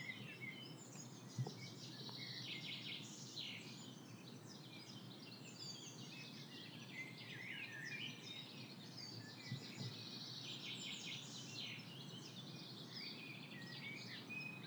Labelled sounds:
Eurasian Blackcap (Sylvia atricapilla)